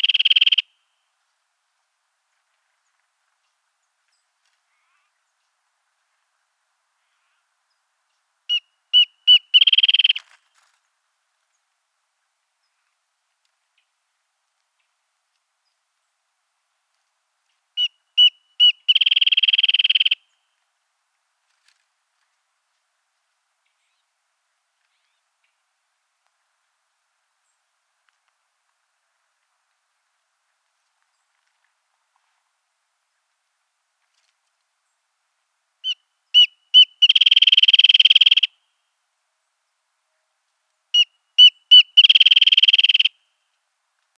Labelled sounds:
Wrentit (Chamaea fasciata)
- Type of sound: song